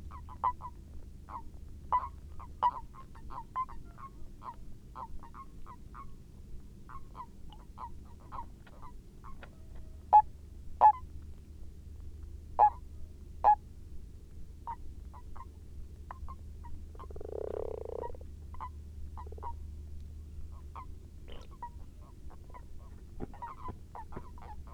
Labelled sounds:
Common Toad (Bufo bufo)
- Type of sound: advertisement call